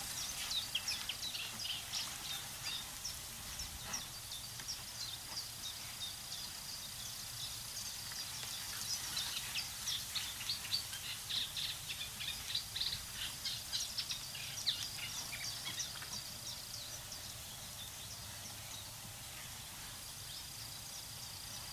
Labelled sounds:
African Reed Warbler (Acrocephalus baeticatus)
- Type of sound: song